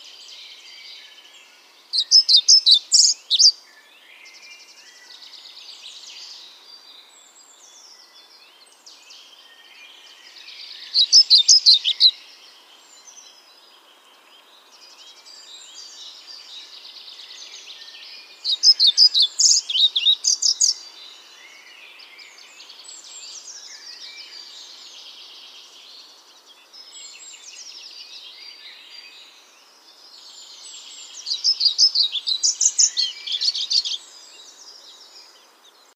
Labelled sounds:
European Pied Flycatcher (Ficedula hypoleuca)
- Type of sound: song